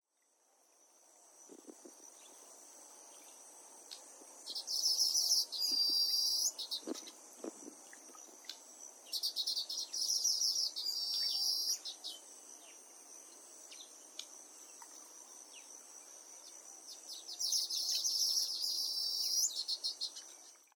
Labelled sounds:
Baya Weaver (Ploceus philippinus)
- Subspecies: infortunatus
- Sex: male
- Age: adult
- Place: Chui Chak Paddyfields, Perak, Malaysia
- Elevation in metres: 20
- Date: 2022-12-25 12:30